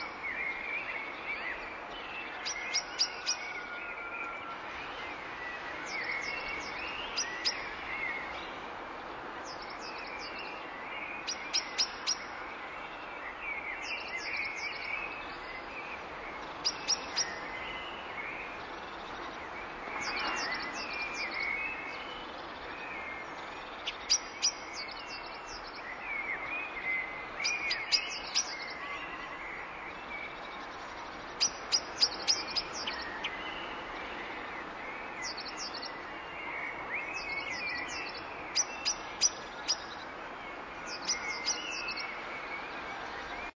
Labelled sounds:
Common Blackbird (Turdus merula)